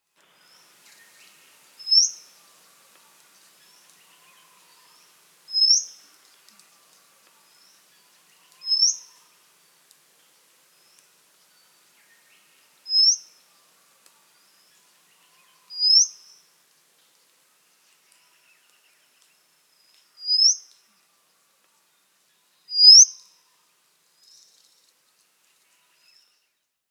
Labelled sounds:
Western Whistler (Pachycephala fuliginosa)
- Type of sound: call
- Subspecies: occidentalis
- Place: Congelin Dam, Dryandra Woodland, Western Australia, Australia
- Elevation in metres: 280
- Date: 2017-07-25 08:30
- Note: 'Seep' calls